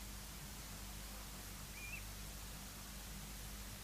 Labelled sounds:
Common Ringed Plover (Charadrius hiaticula)
- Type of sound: nocturnal flight call
- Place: Pléhédel, Côtes-d'Armor, Bretagne, France
- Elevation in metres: 90
- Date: 2021-08-03 02:30